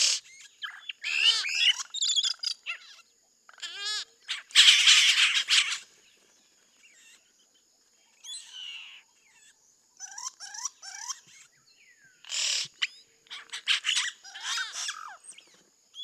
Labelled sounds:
Yellow-rumped Cacique (Cacicus cela)